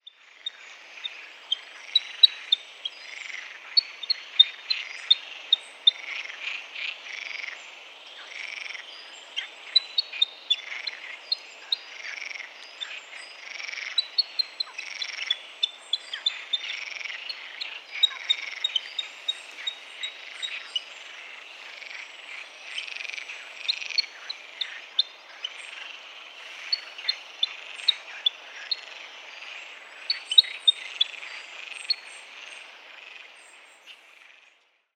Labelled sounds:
Water Rail (Rallus aquaticus)
- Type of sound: alarm call
- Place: Lagoa de San Pedro ( Porto do Son), A Coruña, Galicia, Spain
- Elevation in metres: 10
- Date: 2022-04-13 11:30